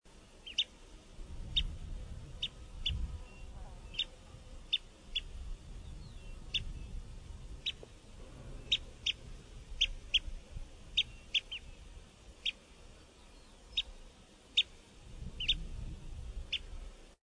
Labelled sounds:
Cordilleran Canastero (Asthenes modesta)
- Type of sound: call
- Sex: female, male
- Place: El Infiernillo, Tucuman, Argentina
- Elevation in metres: 3000
- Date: 1983-12-22 08:00
- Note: Calls of two canasteros. One was holding a small moth on its bill. I was travelling with Tito Narosky and Sergio Salvador